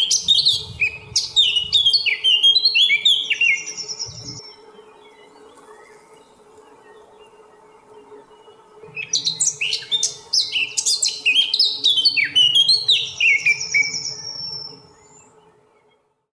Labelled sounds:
Eurasian Blackcap (Sylvia atricapilla)
- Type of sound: song